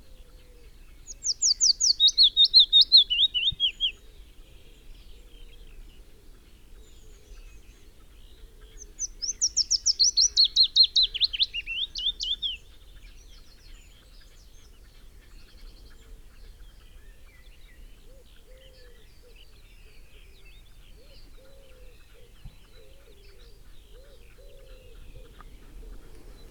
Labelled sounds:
Willow Warbler (Phylloscopus trochilus)
- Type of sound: song